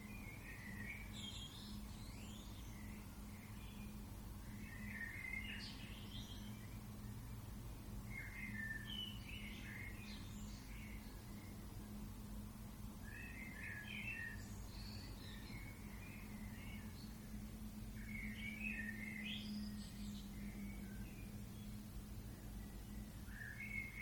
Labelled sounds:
Common Blackbird (Turdus merula)
- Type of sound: song